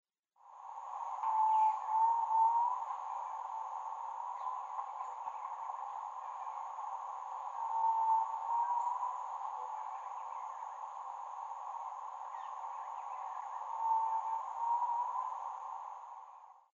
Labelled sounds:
Red-legged Tinamou (Crypturellus erythropus)
- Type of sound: Bi and trisyllabic song
- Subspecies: idoneus
- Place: Reserva Los Besotes_Vereda Los Besotes (Cerro Los Besotes), municipio Valledupar, Cesar, Colombia
- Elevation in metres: 300
- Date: 2001-05-24
- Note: Both kind of songs, two birds